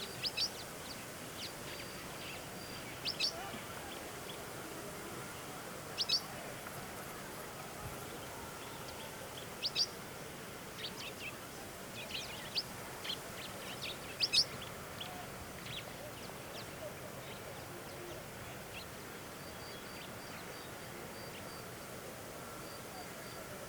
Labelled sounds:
Pin-tailed Whydah (Vidua macroura)